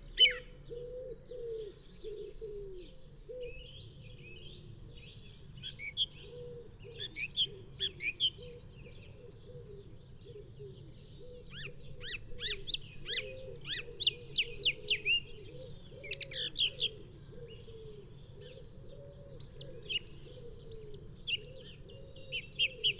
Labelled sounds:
Song Thrush (Turdus philomelos)
- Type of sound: song